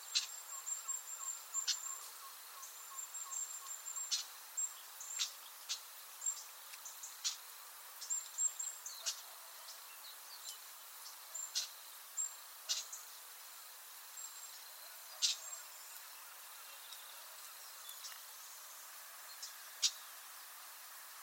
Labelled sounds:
Eurasian Reed Warbler (Acrocephalus scirpaceus)
- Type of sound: call